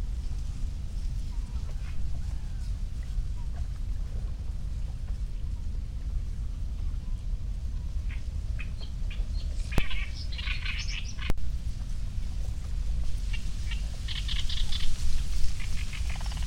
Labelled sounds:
Oriental Reed Warbler (Acrocephalus orientalis)
- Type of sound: song